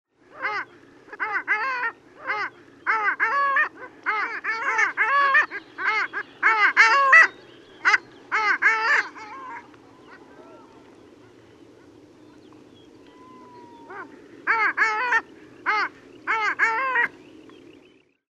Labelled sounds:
Long-tailed Duck (Clangula hyemalis)
- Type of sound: call
- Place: Barrow, North Slope, Alaska, United States
- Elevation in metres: 0
- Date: 2016-06-11 16:00